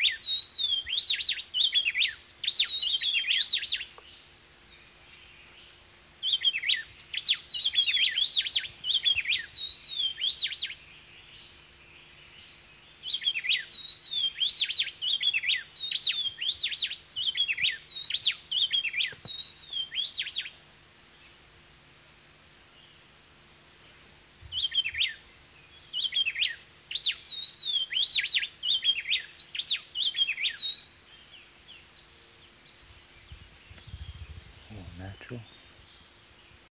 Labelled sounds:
Rufous-breasted Wren (Pheugopedius rutilus)
- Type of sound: song